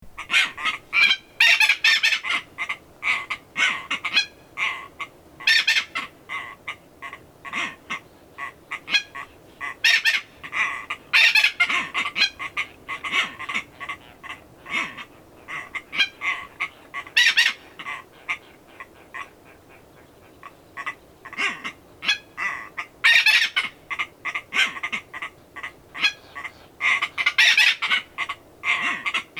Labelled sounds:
Red-tailed Tropicbird (Phaethon rubricauda)
- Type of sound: call
- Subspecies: melanorhynchos
- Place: Oeno, Pitcairn Group, UK, United Kingdom
- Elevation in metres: 2
- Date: 2012-02-22 17:00
- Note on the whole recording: Adult with nestling